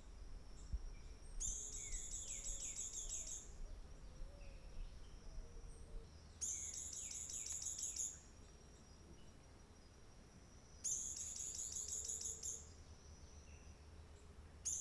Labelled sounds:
White-throated Hummingbird (Leucochloris albicollis)
- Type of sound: song